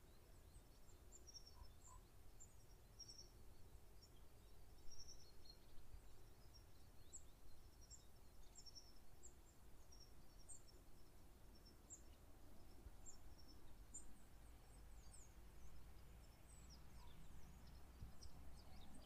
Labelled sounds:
Dunnock (Prunella modularis)
- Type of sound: flight call
- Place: Gmina Żytno (near Bugaj), Radomsko County, Łódź Voivodeship, Poland
- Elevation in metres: 220
- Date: 2023-10-02 08:30
- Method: in the hand
- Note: At least ten birds flying